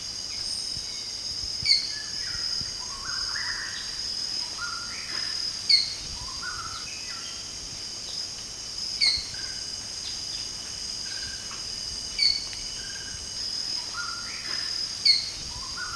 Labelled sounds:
Rufous Piculet (Sasia abnormis)
- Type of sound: call
- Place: Pasoh Forest Reserve, Negeri Sembilan, Malaysia
- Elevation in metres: 90
- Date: 1986-02-05 09:00
- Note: One in vines and small trees in inundated forest patch in streambed